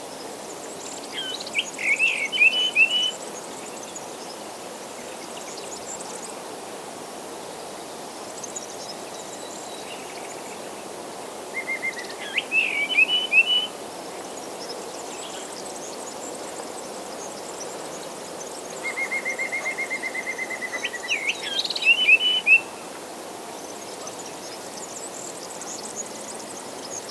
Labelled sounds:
Western Orphean Warbler (Curruca hortensis)
- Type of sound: song